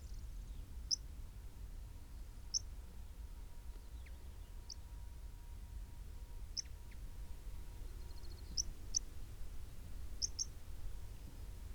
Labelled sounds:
Corn Bunting (Emberiza calandra)
- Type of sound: call